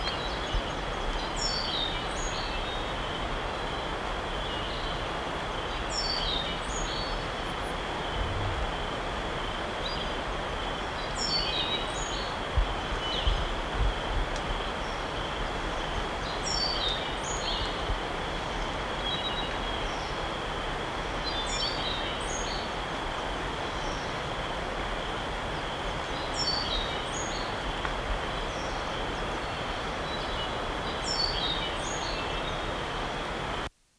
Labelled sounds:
Orange-billed Nightingale-Thrush (Catharus aurantiirostris)
- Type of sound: song